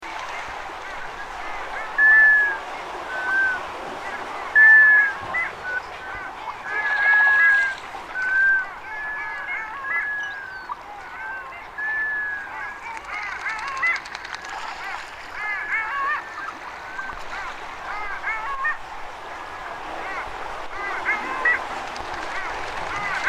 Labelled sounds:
Black Scoter (Melanitta americana)
- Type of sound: call
- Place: Avalon, Cape May County, New Jersey, United States
- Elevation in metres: 0
- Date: 2014-03-02 09:15
- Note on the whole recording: note short calls at 25 and 36s. Surf Scoter calls at 40.5s uploaded separately under that sp